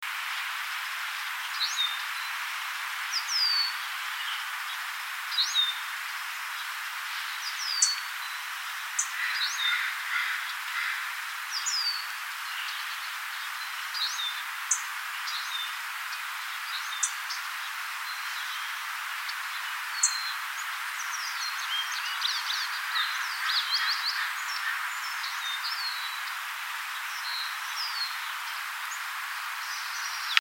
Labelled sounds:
Orange-crowned Warbler (Leiothlypis celata)
- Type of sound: call
- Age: adult
- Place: 2310 North Wygant Street, North Portland, Multnomah County, Oregon, United States
- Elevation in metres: 60
- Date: 2019-04-26 09:20